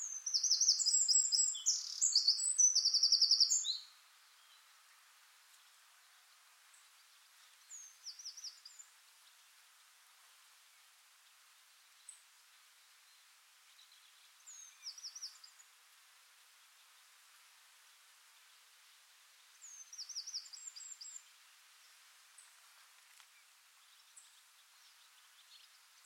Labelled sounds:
Eurasian Wren (Troglodytes troglodytes)
- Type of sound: song